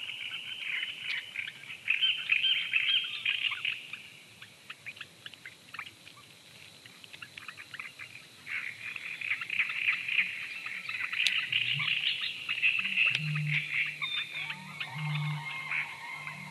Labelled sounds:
Great Reed Warbler (Acrocephalus arundinaceus)
- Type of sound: song